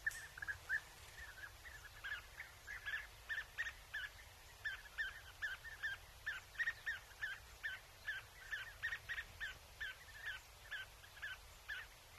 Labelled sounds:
European Bee-eater (Merops apiaster)